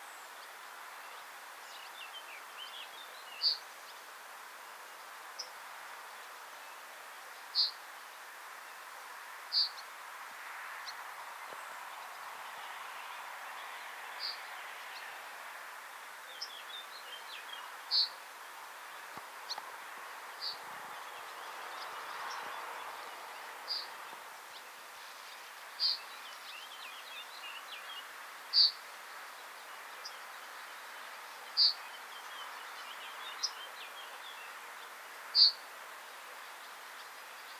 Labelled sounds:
Yellowhammer (Emberiza citrinella)
- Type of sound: song